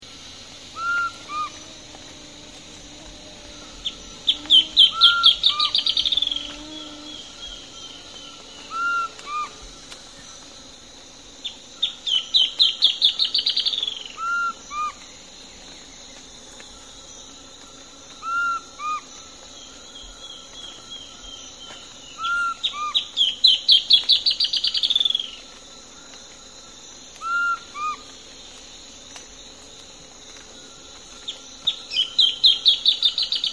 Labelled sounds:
Large-headed Flatbill (Ramphotrigon megacephalum)
- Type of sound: call
- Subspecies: bolivianum
- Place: Sajta, Cochabamba, Bolivia
- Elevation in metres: 250
- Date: 1994-12-01 6:50
- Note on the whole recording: In an area of tall bamboo inside the forest